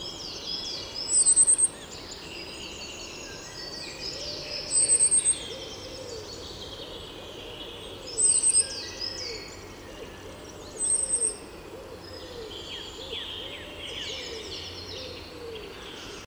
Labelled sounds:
Common Firecrest (Regulus ignicapilla)